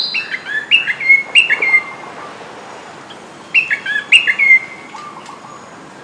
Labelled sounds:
Rufous-tailed Tailorbird (Orthotomus sericeus)
- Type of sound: song
- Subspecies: sericeus
- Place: Manukan Island, Malaysia
- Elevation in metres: 70
- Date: 2022-08-12 07:00